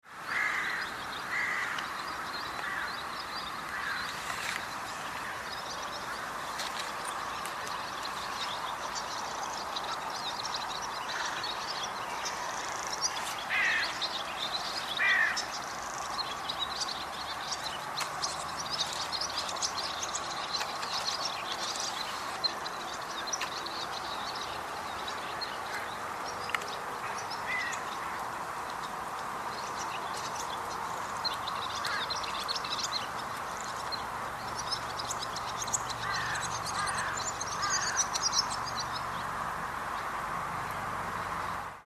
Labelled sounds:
Barn Swallow (Hirundo rustica)
- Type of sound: flight call, song
- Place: Genneper Parken, Eindhoven, Noord-Brabant, Netherlands
- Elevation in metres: 20
- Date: 2020-07-13 11:06